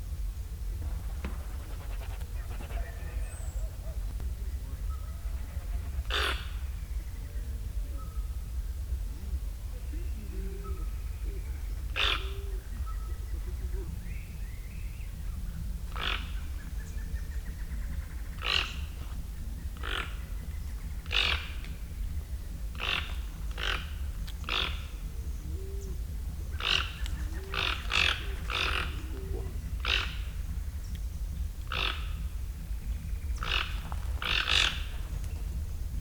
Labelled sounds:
Toco Toucan (Ramphastos toco)
- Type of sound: song, Batido de asas
- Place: Hidrolândia, Mata do bacuri - Goiás, Brazil
- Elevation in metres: 750
- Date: 2023-06-18 7:12